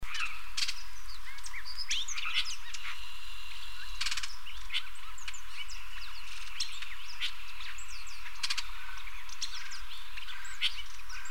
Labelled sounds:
Hooded Oriole (Icterus cucullatus)
- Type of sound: call, song
- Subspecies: trochiloides
- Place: Comondu, Baja Sur, Mexico
- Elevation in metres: 200
- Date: 2007-03-17 07:30
- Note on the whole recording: four orioles fighting at around :34, two tumbling to ground